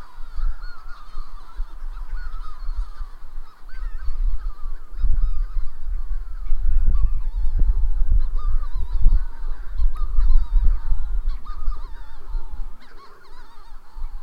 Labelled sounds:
Manx Shearwater (Puffinus puffinus)